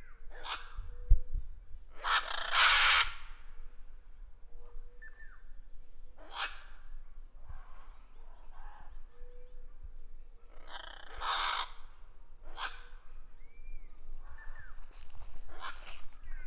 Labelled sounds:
Scarlet Macaw (Ara macao)
- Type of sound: call